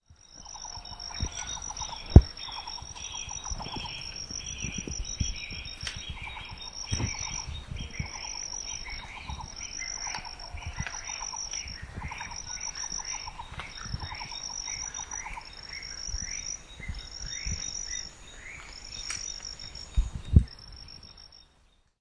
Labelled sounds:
Chinese Bamboo Partridge (Bambusicola thoracicus)
- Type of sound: song
- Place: Heyuan, Guangdong, China
- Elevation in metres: 400
- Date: 2013-08-01 08:30